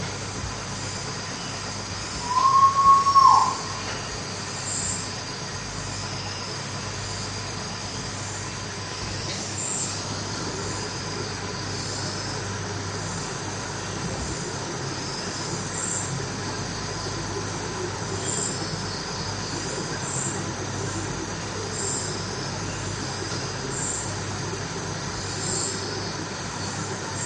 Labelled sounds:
Spot-bellied Eagle-Owl (Bubo nipalensis)
- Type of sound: call
- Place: Nilambur, Malappuram, Kerala, India
- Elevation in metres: 30
- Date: 2017-07-27 03:00
- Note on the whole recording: Recorded by my father from our home